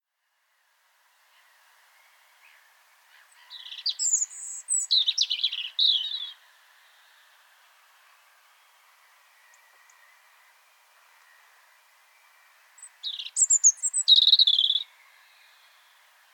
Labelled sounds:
European Robin (Erithacus rubecula)
- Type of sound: call, song
- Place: Hällögern; Västerbotten, Sweden
- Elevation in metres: 0
- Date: 2020-07-21 01:00